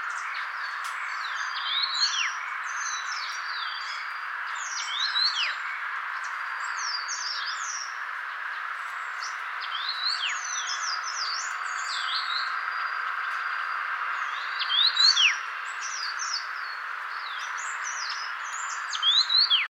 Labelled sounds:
Yellow-browed Warbler (Phylloscopus inornatus)